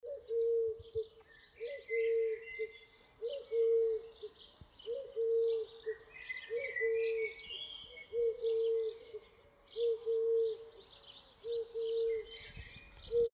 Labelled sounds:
Eurasian Collared Dove (Streptopelia decaocto)
- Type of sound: call
- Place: Gmina Pszczyna (near Łąka), pszczyński, śląskie, Poland
- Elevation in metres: 280
- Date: 2016-05-05 11:30